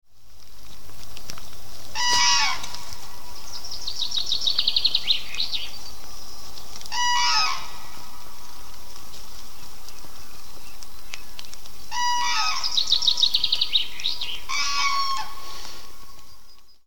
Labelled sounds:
Common Crane (Grus grus)
- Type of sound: call
- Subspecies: grus
- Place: Jerikonmäki, Kirkkonummi, Uusimaa, Finland
- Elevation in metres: 40
- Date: 2014-04-06 07:38